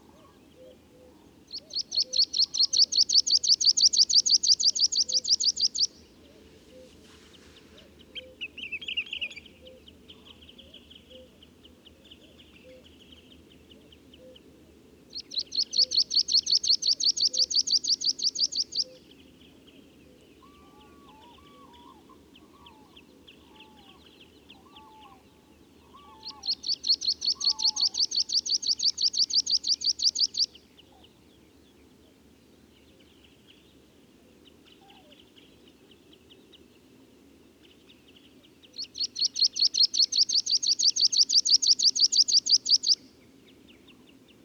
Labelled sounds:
Meadow Pipit (Anthus pratensis)
- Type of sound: song
- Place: Ķemeru tīrelis, Latvia
- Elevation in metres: 10
- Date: 2007-09-08 05:22
- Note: Sings from the ground